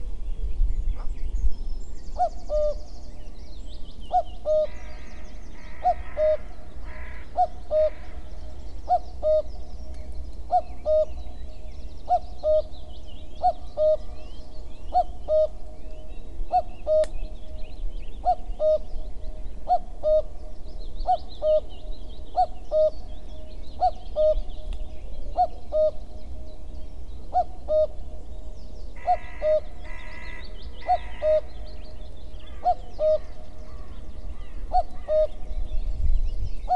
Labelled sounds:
Common Cuckoo (Cuculus canorus)
- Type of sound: song
- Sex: male
- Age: adult
- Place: Bishops Wood, near Chipnall, Shropshire/Staffordshire, England, United Kingdom
- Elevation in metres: 140
- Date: 2021-05-07 08:00
- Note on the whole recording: Male typical song